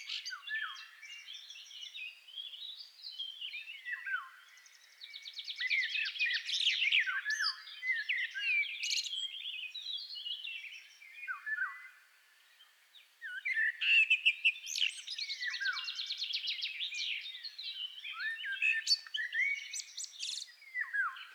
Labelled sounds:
Common Blackbird (Turdus merula)
- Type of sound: song